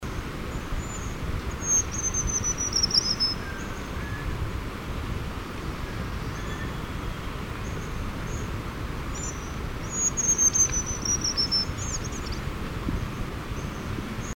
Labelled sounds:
Bluish Flowerpiercer (Diglossa caerulescens)
- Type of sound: song
- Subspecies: media
- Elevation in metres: 2100
- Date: 1991-10-31 06:25